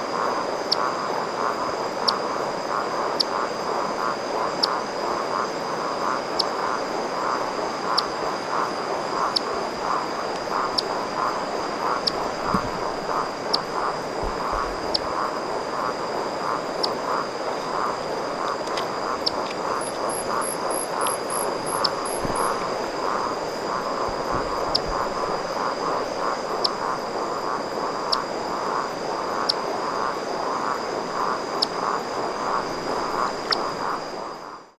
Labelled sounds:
Ladder-tailed Nightjar (Hydropsalis climacocerca)
- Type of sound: song?